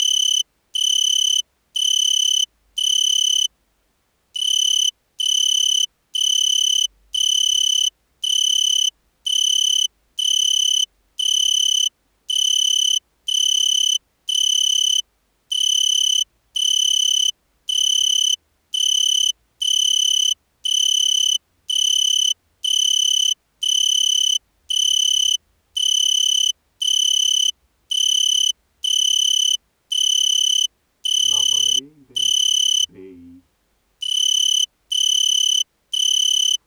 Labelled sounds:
Tree Cricket (Oecanthus pellucens)
- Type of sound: calling song